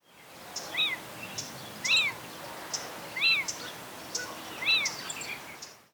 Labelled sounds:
Little Owl (Athene noctua)
- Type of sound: call
- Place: Luz (near Luz (Luz de Tavira)), Tavira, Faro, Portugal
- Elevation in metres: 20
- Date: 2020-01-29 11:58